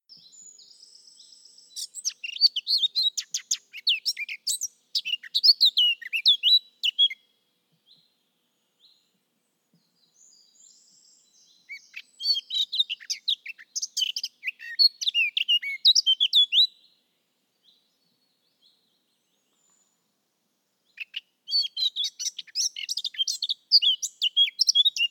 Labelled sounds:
Eurasian Blackcap (Sylvia atricapilla)
- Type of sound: imitation, song, mimicry/imitation
- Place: Stora Holmsjön, Borlänge, Sweden
- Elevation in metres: 110
- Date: 2017-06-04 04:37